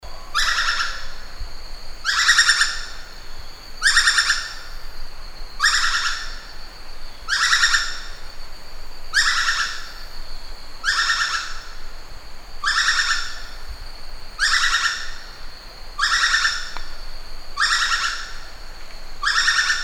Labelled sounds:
Great Slaty Woodpecker (Mulleripicus pulverulentus)
- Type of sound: call
- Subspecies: pulverulentus
- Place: Ulu Mudah, Kedah (nr Earth Lodge), Malaysia
- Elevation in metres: 150
- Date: 2011-11-14 08:00